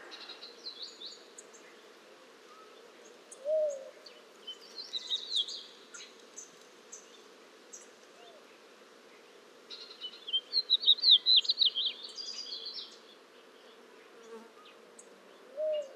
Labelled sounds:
Mourning Dove (Zenaida macroura)
- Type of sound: nest coo